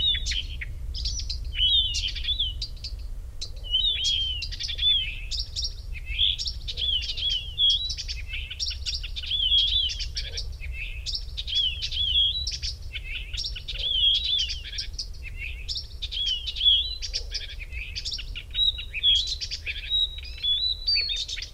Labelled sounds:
Blyth's Reed Warbler (Acrocephalus dumetorum)